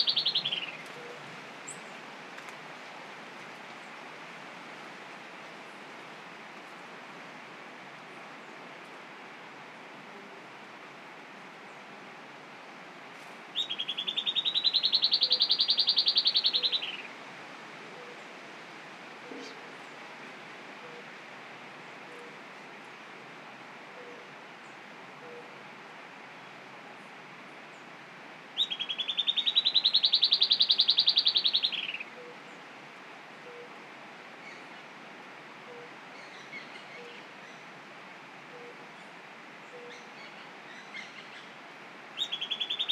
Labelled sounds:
Silvered Antbird (Sclateria naevia)
- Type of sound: song